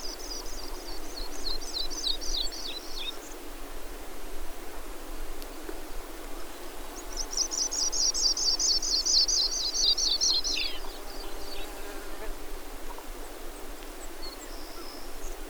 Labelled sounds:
Sprague's Pipit (Anthus spragueii)
- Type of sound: song